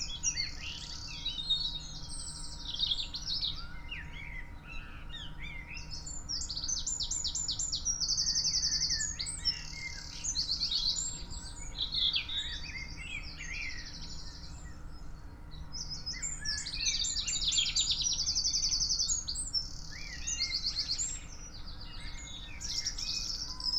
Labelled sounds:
Eurasian Wren (Troglodytes troglodytes)
- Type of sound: song